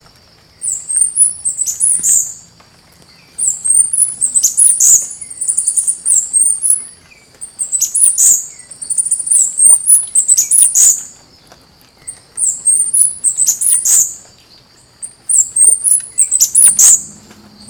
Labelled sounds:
Costa Rican Brushfinch (Arremon costaricensis)
- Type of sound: duet, song
- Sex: female, male
- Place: San Vito, Provincia de Puntarenas, Costa Rica
- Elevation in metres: 1000
- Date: 2017-05-09 05:30
- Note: Detected 2 singing pairs at dawn in secondary roadside habitat just outside town